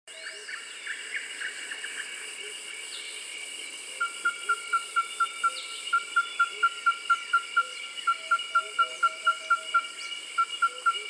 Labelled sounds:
Yellow-throated Tinkerbird (Pogoniulus subsulphureus)
- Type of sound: song
- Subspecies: chrysopygus
- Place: Kakum NP, Ghana
- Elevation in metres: 210
- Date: 2016-01-14 09:28